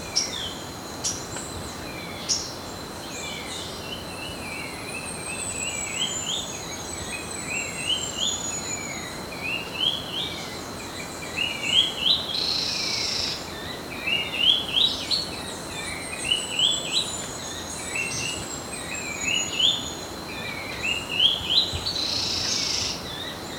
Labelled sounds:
Grey-throated Leaftosser (Sclerurus albigularis)